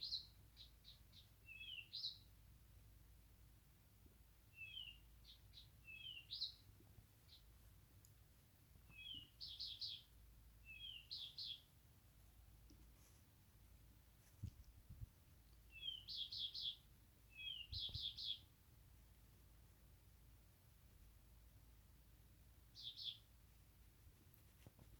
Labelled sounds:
Blyth's Reed Warbler (Acrocephalus dumetorum)
- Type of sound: song